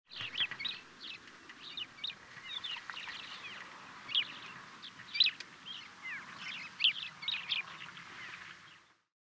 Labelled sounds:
Chestnut-backed Sparrow-Lark (Eremopterix leucotis)
- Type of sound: call
- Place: Etosha National Park, Namibia
- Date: 2016-11-14 9:30